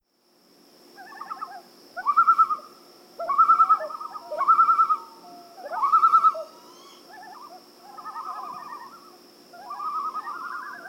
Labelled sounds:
Common Loon (Gavia immer)
- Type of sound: call
- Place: Gunflint Lodge, Cook County, MN, United States
- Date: 2011-09-01 23:55
- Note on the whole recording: Fledgling Strix varia giving begging call repeatedly in background. Several nocturnal migrants can be heard calling